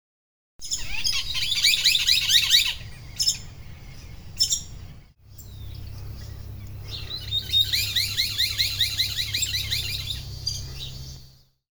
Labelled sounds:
Scimitar-billed Woodcreeper (Drymornis bridgesii)
- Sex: female, male
- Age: adult
- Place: Tomas Gomensoro, Tomas Gomensoro, Departamento de Artigas, Uruguay
- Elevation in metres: 100
- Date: 2024-03-18 11:30